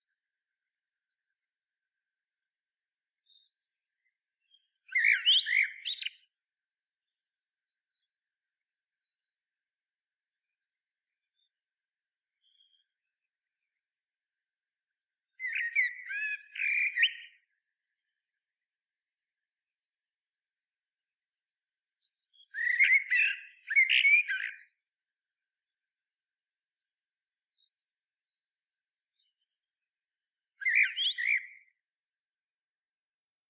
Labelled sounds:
Common Blackbird (Turdus merula)
- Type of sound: song